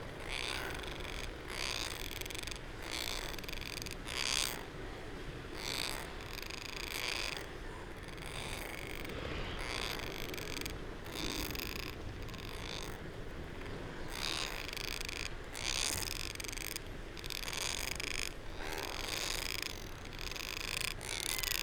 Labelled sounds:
Razorbill (Alca torda)
- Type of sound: call